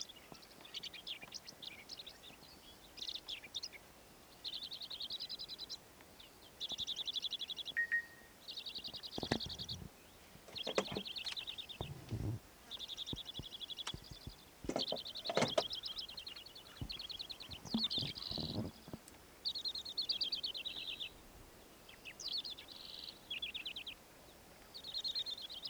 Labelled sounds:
Melodious Lark (Mirafra cheniana)
- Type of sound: call